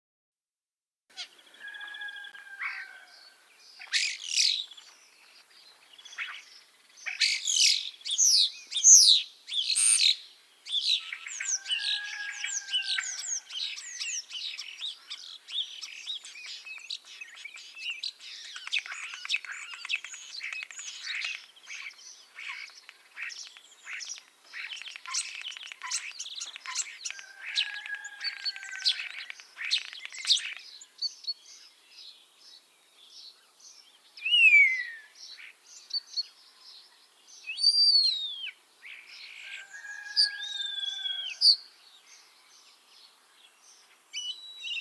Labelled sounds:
Common Starling (Sturnus vulgaris)
- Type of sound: imitation song, song
- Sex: male
- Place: Hagenheim/Hofstetten, Landsberg am Lech, Oberbayern, Bayern, Germany
- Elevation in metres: 650
- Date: 2019-03-24 08:10
- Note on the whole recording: a great imitator: 00:11 Common Blackbird, Ducken 00:40 Yellowhammer, call (ff) 00:44 Black Kite, Trillern ! 01:08 Common Linnet, flight call 01:12 Common Blackbird, Ducken 02:02 Black Redstart 02:06 Common Buzzard, flight call 02:08 Eurasian Blackcap ? 02:09 Common Kestrel, Lahnen 02.12 Eurpean Greenfinch, Quetschen 02:14 Barn Fowl, cackling !! 02:59 Black Kite, Trillern ! 03:01 Barn Fowl, luring call (Kükenlockruf) !! 03:06 Common Buzzard, flight call 03:09 Feral Pigeoan, Straßentaube, cooing 03:10 Eurasian Kestrel, Lahnen 03:21 Common Linnet, flight call 03:29 Common Blackbird, Ducken the cock in the background lives in an old cowshed, in a distance of ca. 100 m